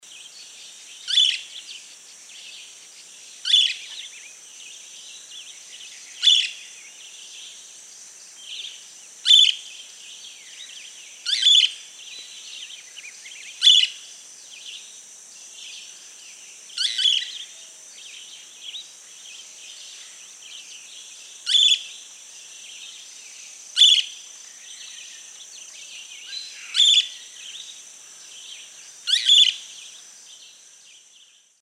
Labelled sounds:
Boat-billed Flycatcher (Megarynchus pitangua)
- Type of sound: dawn song
- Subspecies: pitangua
- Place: Maraú, BA. Campinho, Brazil
- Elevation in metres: 50
- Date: 2001-01-22 06:15
- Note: Road to Campinho. Secondary scrub